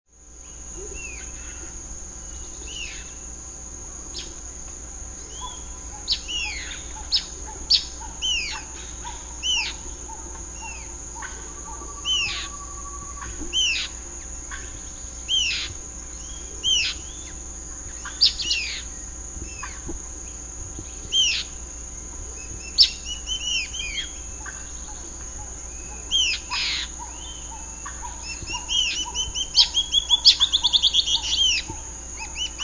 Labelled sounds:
Band-tailed Antbird (Hypocnemoides maculicauda)
- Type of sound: call, song
- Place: San Antonio, Rio Heath, Peru
- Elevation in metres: 130
- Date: 2011-06-06 6:40
- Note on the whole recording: Pair after playback, both vocalising (unsure which songs/calls from which sex). Understory of terra firme, but came there from edge of large forest opening (presumably a lake or swamp) 20 m. away